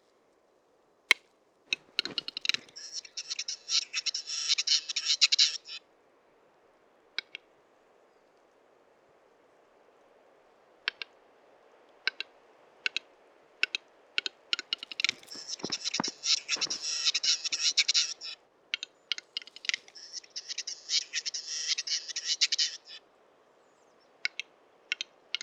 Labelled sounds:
Western Capercaillie (Tetrao urogallus)